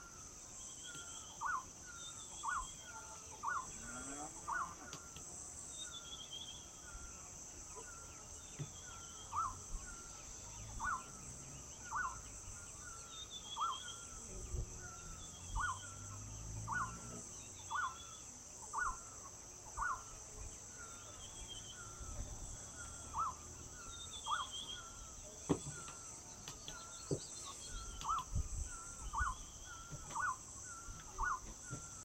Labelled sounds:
Golden-throated Barbet (Psilopogon franklinii)
- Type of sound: call